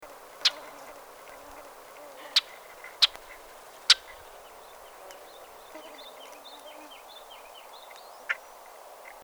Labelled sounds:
Rusty Blackbird (Euphagus carolinus)
- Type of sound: call
- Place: West of Glennallen, Route 1, Valdez-Cordova, Alaska, United States
- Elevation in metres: 600
- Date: 2015-06-07 16:07